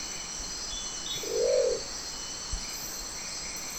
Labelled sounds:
Crested Owl (Lophostrix cristata)
- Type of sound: song
- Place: Calima, Valle del Cauca, Colombia
- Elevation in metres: 90
- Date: 2023-03-19 05:00